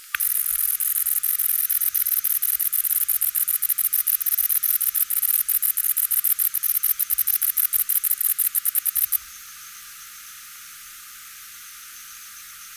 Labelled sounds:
Norris's starry-eyed Shield-back (Glenbalodectes norrisi)
- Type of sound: calling song
- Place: West Kalbarri National Park (Hawks Head), Australia
- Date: 1989-04-01 01:00